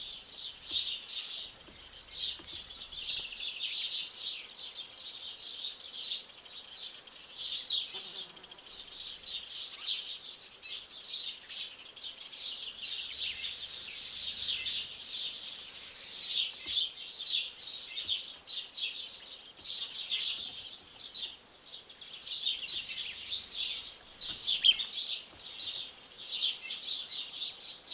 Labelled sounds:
House Sparrow (Passer domesticus)